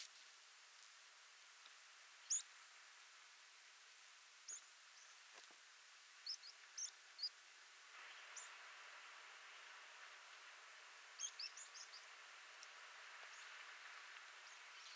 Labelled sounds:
European Rock Pipit (Anthus petrosus)